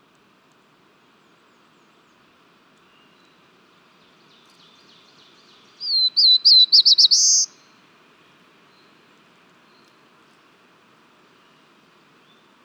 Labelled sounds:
Black-throated Blue Warbler (Setophaga caerulescens)
- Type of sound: song